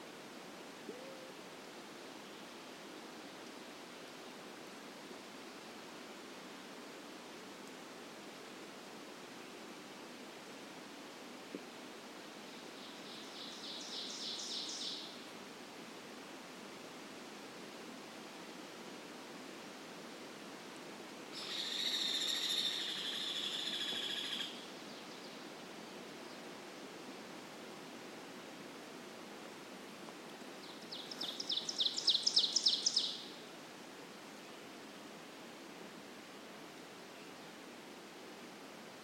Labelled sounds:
Ovenbird (Seiurus aurocapilla)